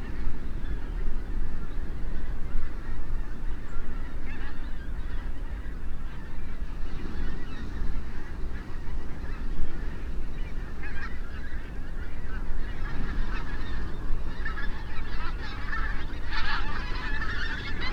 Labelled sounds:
Pink-footed Goose (Anser brachyrhynchus)